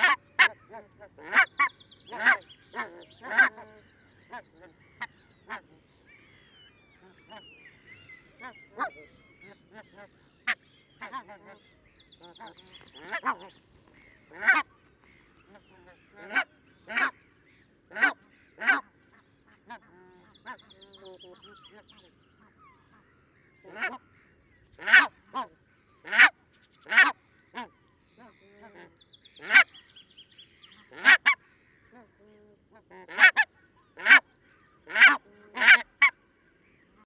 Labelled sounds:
Barnacle Goose (Branta leucopsis)